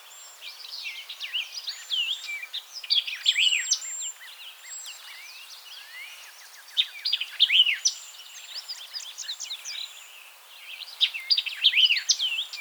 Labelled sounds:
White-eyed Vireo (Vireo griseus)
- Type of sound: song